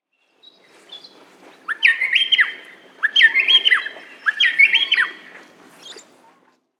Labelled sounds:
Varied Honeyeater (Gavicalis versicolor)
- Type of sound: song
- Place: Cairns North, Cairns Regional, Queensland, Australia
- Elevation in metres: 0
- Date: 2017-01-22 07:00